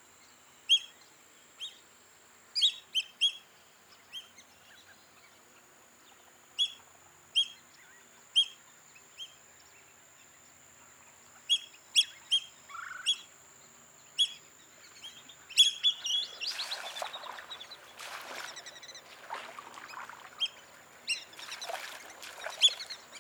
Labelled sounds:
Black-bellied Whistling Duck (Dendrocygna autumnalis)